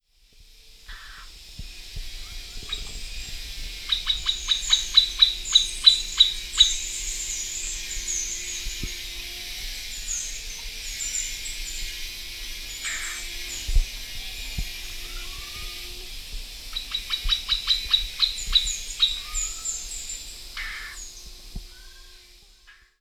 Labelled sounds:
Plain-winged Woodcreeper (Dendrocincla turdina)
- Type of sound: song
- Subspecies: turdina
- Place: Cravolândia, Bahia, Brazil
- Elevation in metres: 550
- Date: 2020-02-05 08:00